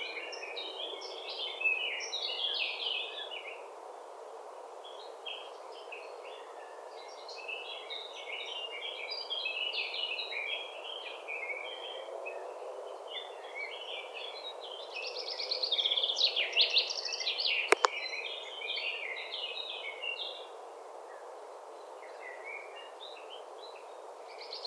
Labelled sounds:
Common Chaffinch (Fringilla coelebs)
- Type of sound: song